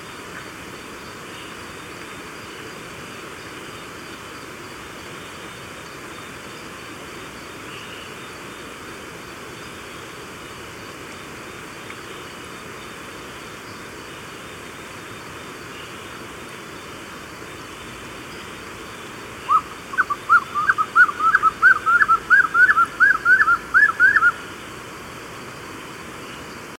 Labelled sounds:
Lyre-tailed Nightjar (Uropsalis lyra)
- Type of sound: song